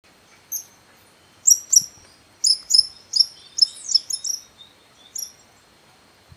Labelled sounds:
Cattle Tyrant (Machetornis rixosa)
- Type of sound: song
- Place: Santa Rita do Novo Destino, Goiás, Chácara Jayrson, Brazil
- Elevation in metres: 500
- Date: 2019-06-14 5:50